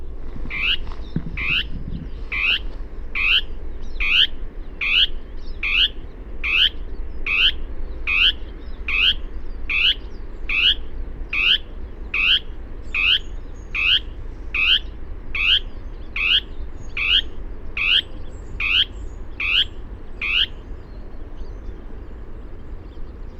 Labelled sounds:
Dusky Tapaculo (Scytalopus fuscus)
- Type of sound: song
- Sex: male
- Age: adult
- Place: Humedal de Mantagua, Valparaiso, Región de Valparaíso, Chile
- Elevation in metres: 10
- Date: 2023-05-21 08:00